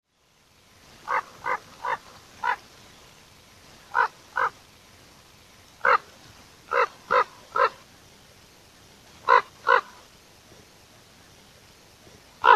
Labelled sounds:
Northern Raven (Corvus corax)
- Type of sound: flight call
- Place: Peressatitsa, Strelcha, Pazardzhik Province, Bulgaria
- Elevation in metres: 600
- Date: 2016-11-01 16:17
- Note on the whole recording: Calls from a bird flying about